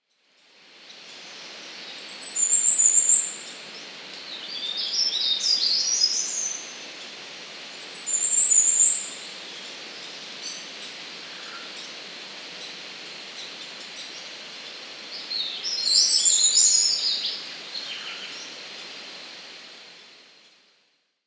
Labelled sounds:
Yellow-breasted Warbler (Phylloscopus montis)
- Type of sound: song
- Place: Silau Silau trail, Mount Kinabalu, Sabah, Borneo, Malaysia
- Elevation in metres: 1600
- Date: 2011-11-04 08:30